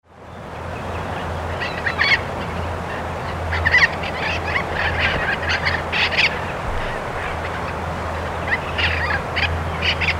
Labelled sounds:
Yellow-eared Parrot (Ognorhynchus icterotis)
- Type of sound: call
- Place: Cotopaxi: Las Palmas, Ecuador
- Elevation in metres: 2340
- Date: 1995-08-08 18:26